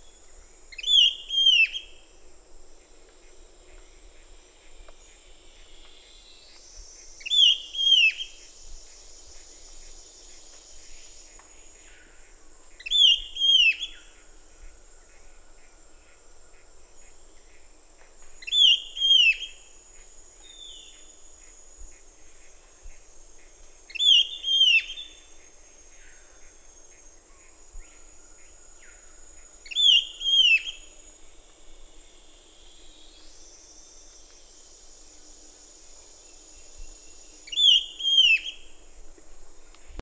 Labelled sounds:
Ringed Antpipit (Corythopis torquatus)
- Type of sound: song